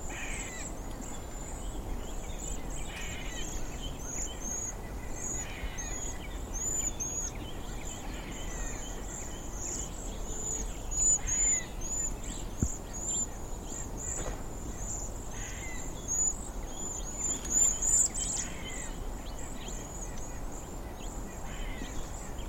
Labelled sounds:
Cedar Waxwing (Bombycilla cedrorum)